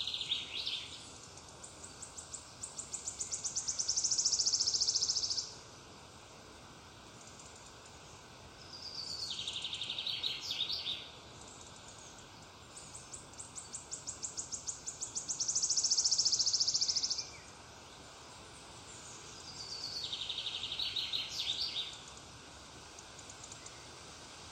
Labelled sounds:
Wood Warbler (Phylloscopus sibilatrix)
- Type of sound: song